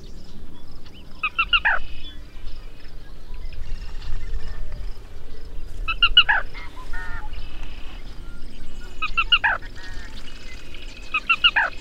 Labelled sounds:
Black Rail (Laterallus jamaicensis)
- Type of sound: song